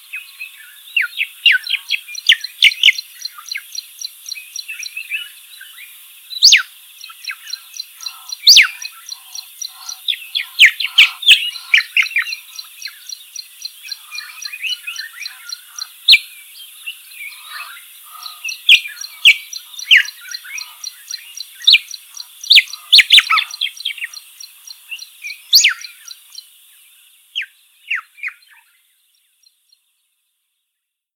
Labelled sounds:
White-browed Sparrow-Weaver (Plocepasser mahali)
- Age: adult
- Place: City of Matlosana, Southern DC, North West, South Africa
- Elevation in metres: 1400
- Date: 2019-11-28 05:00